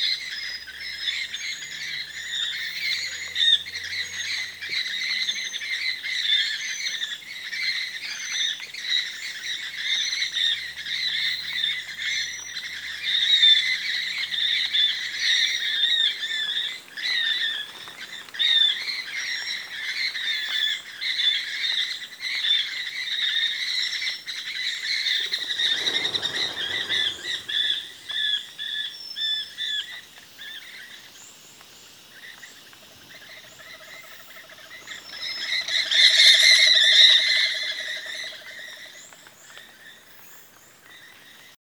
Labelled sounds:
Blue-fronted Parrotlet (Touit dilectissimus)